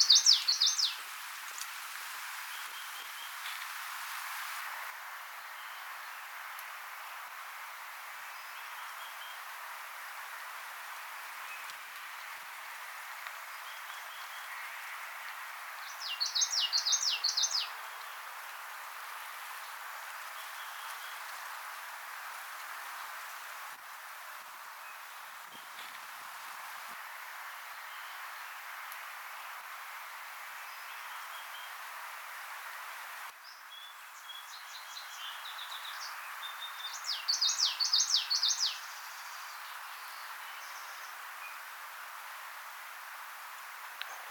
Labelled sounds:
Common Yellowthroat (Geothlypis trichas)
- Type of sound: song